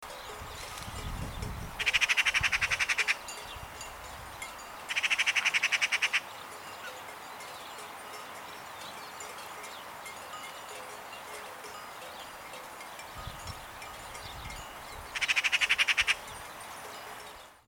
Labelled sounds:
Eurasian Magpie (Pica pica)
- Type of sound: call
- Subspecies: pica
- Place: Efes Marsh, Izmir, Turkey
- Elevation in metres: 0